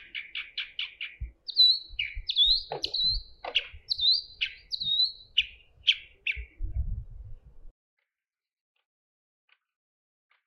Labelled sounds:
Patagonian Mockingbird (Mimus patagonicus)